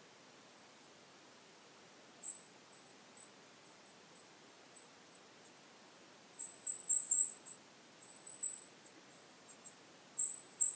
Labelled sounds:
Goldcrest (Regulus regulus)
- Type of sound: call